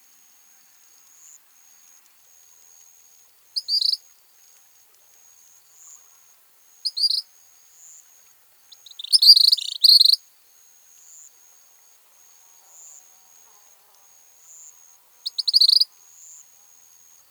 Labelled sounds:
Grey Kingbird (Tyrannus dominicensis)